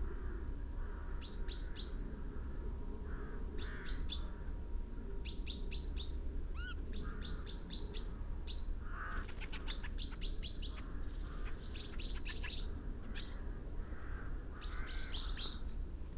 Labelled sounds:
Fieldfare (Turdus pilaris)